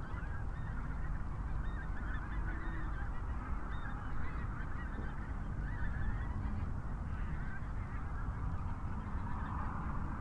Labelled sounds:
Pink-footed Goose (Anser brachyrhynchus)